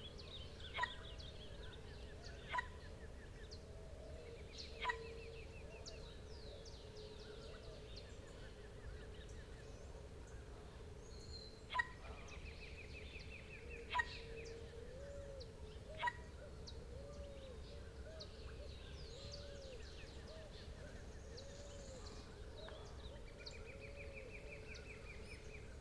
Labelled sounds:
Plush-crested Jay (Cyanocorax chrysops)
- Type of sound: call